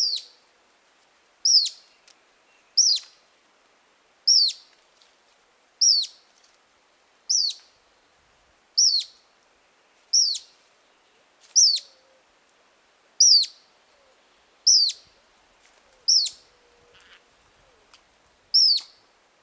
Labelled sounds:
Grey-bellied Spinetail (Synallaxis cinerascens)